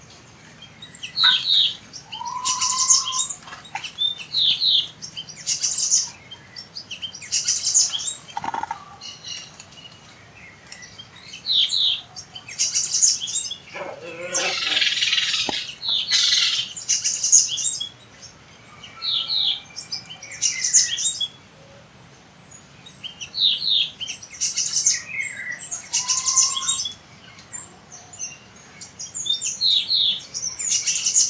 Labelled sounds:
Purple-throated Euphonia (Euphonia chlorotica)
- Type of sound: call, song
- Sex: male
- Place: Reserva do Setor Sítio de Recreio Caraíbas-Goiânia, Goiás, Brazil
- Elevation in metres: 750
- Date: 2019-05-17 9:40